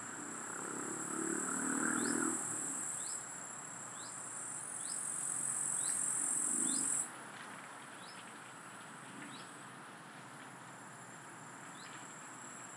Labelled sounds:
Common Chiffchaff (Phylloscopus collybita)
- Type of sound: call